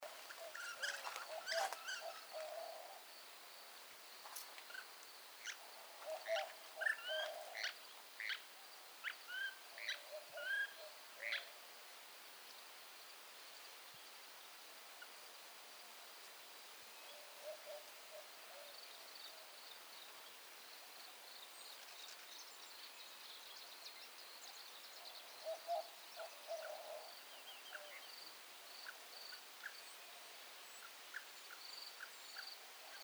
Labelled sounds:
Brown-crested Flycatcher (Myiarchus tyrannulus)
- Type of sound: call
- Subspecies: magister
- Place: Portal, Arizona, United States
- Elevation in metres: 1400
- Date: 2012-07-07 11:16